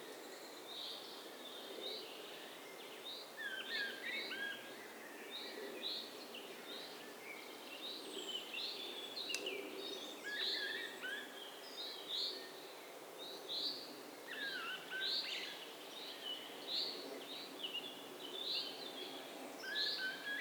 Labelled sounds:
Common Blackbird (Turdus merula)